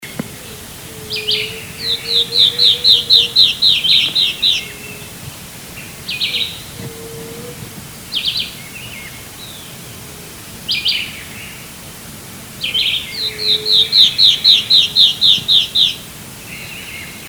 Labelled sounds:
Star-throated Antwren (Rhopias gularis)
- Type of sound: song
- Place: Piedade, São Paulo state, Brazil
- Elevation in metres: 781